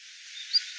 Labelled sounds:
Green Sandpiper (Tringa ochropus)
- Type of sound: flight call
- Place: Westbroek, De Bilt, Utrecht, Netherlands
- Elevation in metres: 0
- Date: 2017-09-18 13:24